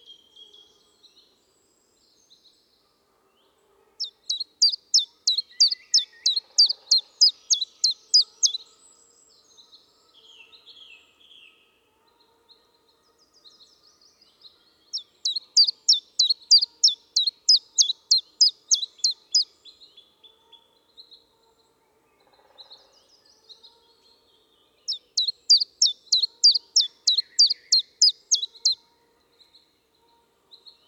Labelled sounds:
Common Chiffchaff (Phylloscopus collybita)
- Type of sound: song